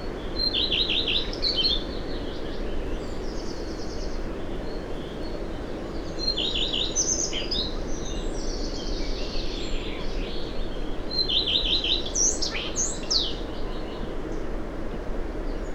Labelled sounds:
Common Redstart (Phoenicurus phoenicurus)
- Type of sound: song